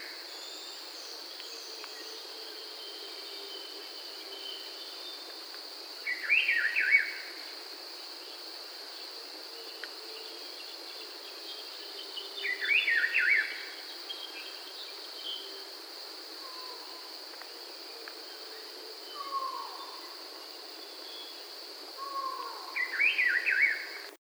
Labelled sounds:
Rufous-browed Peppershrike (Cyclarhis gujanensis)
- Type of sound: song